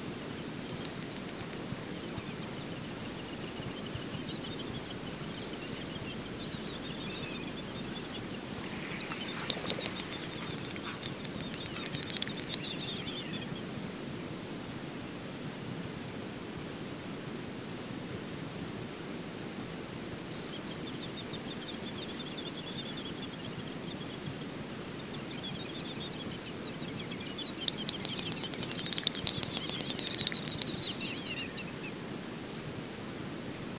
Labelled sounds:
Great Snipe (Gallinago media)
- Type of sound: song